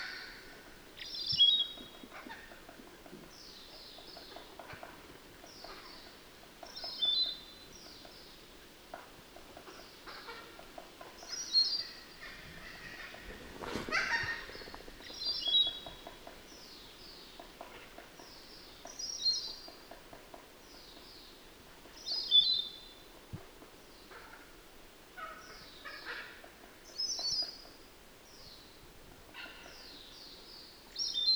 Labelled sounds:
Russet Nightingale-Thrush (Catharus occidentalis)
- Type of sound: song